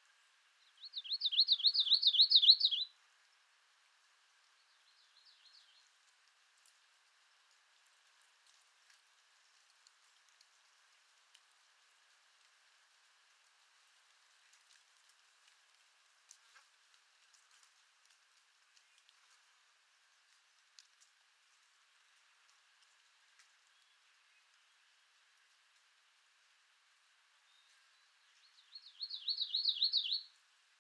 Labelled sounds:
Painted Whitestart (Myioborus pictus)
- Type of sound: song